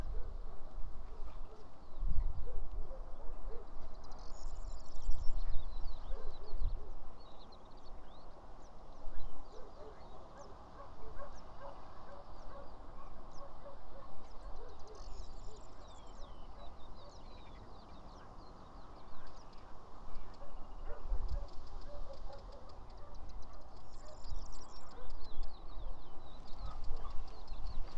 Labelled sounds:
Sardinian Warbler (Curruca melanocephala)
- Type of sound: call, song
- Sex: male
- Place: Agia Varvara, Nicosia, Cyprus
- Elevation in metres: 300
- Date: 2023-04-03 08:30